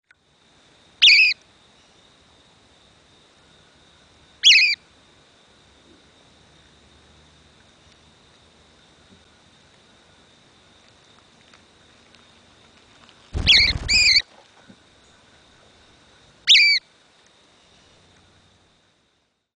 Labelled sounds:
Belted Flycatcher (Xenotriccus callizonus)
- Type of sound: call
- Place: Montecristo National Park, El Salvador
- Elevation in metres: 1750
- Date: 2009-03-27
- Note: Pine-oak forest. Bird is calling while behind held in the hand after being caught in mist-net. It was later banded and released unharmed. Only 3rd record for country